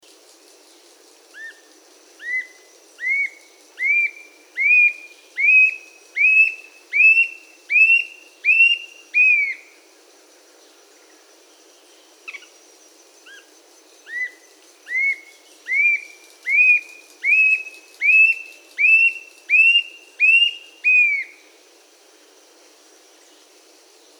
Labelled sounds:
Grey-hooded Attila (Attila rufus)
- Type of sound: song
- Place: Reserva Ecológica dos Petroleiros, Tinguá, Nova Iguaçu, RJ, Brazil
- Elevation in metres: 120
- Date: 2014-09-10 07:00
- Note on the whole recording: Singing in the canopy. Start of Trilha da Caixa D'Agua, Reserva Ecologica dos Petroleiros, Tingua